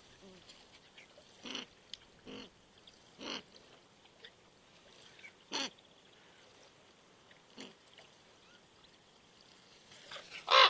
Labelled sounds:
Northern Raven (Corvus corax)
- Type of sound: call